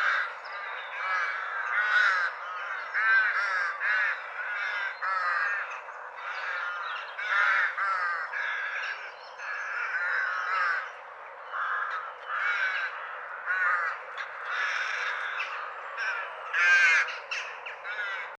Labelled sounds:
Rook (Corvus frugilegus)
- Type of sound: call